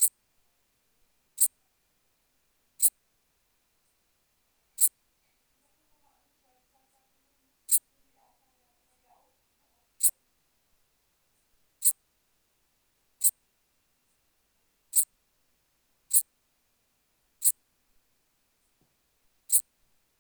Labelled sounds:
Greek Marbled Bush-cricket (Eupholidoptera megastyla)